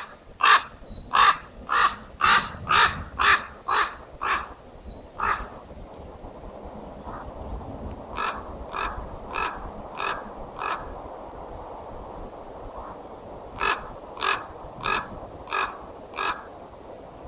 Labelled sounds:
Northern Raven (Corvus corax)
- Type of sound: call